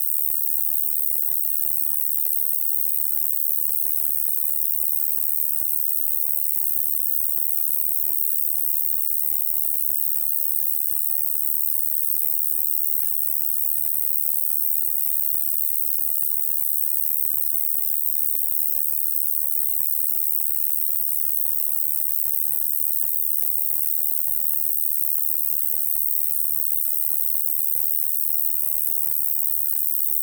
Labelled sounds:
Roesel’s Bush-cricket (Roeseliana roeselii)
- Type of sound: calling song